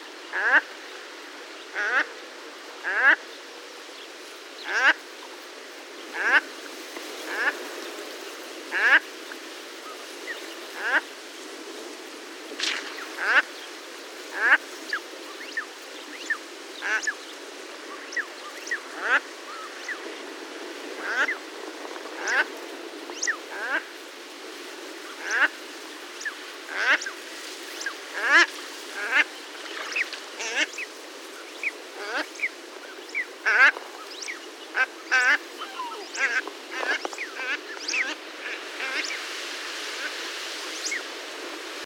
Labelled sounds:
Common Shelduck (Tadorna tadorna)
- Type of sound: alarm call